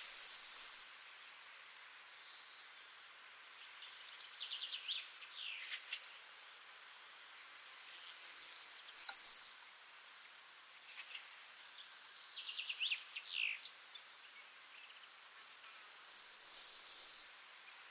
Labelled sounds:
Yellowhammer (Emberiza citrinella)
- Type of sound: song